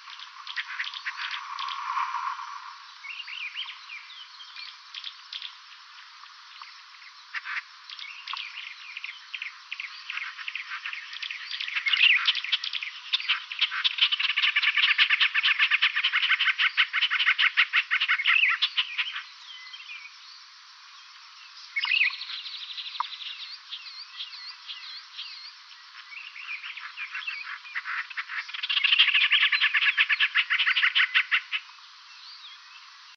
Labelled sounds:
Northern Brownbul (Phyllastrephus strepitans)